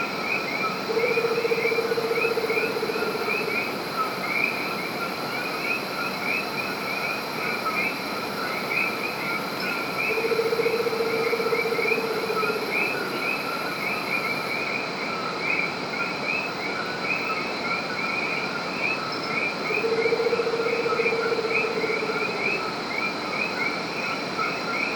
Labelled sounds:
Puerto Rican Owl (Gymnasio nudipes)
- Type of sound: song